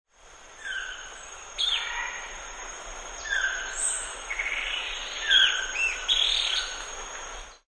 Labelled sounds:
Golden-headed Manakin (Ceratopipra erythrocephala)
- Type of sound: call
- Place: Darien Cana, Panama
- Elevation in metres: 600
- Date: 1995-04-15 08:00